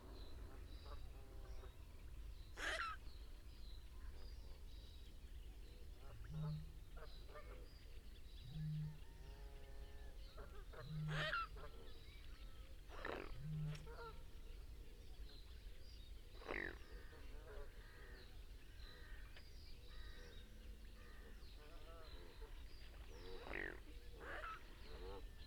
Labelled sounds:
Mute Swan (Cygnus olor)
- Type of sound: call
- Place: Mendip District, (near Westhay), Somerset, England, United Kingdom
- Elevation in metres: 0
- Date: 2010-04-29 04:55
- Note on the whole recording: Mute swan and canada goose calls ... not filtered ... parabolic ... background noise ... too dark to see the actual events